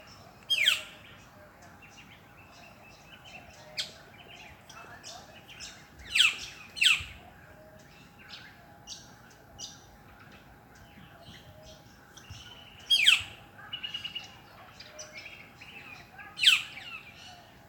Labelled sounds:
Australasian Figbird (Sphecotheres vieilloti)
- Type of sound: song
- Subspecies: ashbyi
- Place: Coconut Grove, City of Darwin, Northern Territory, Australia
- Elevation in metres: 10
- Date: 2023-03-31 17:51